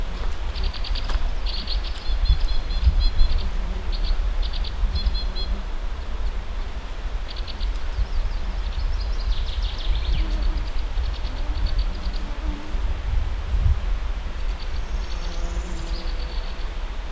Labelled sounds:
Two-barred Crossbill (Loxia leucoptera)
- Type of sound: call, flight call
- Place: Boy Scout Road, Oquossoc, Franklin County, Maine, United States
- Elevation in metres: 460
- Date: 2020-06-09 12:30
- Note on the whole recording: 6 Birds in the top of a coniferous tree next to a stream. Then flew off. No observations of more specific behaviors. Trimmed and amplified